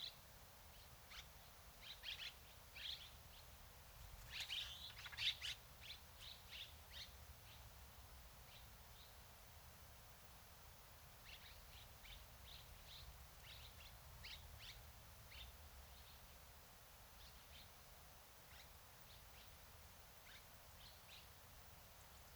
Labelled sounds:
Red-rumped Swallow (Cecropis daurica)
- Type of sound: flight call